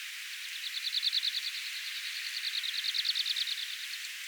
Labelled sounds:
Arctic Warbler (Phylloscopus borealis)
- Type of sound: song
- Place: Baikal Ringing Station, Tankhoy, Irkutsk, Russian Federation
- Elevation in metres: 440
- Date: 2018-06-06 08:53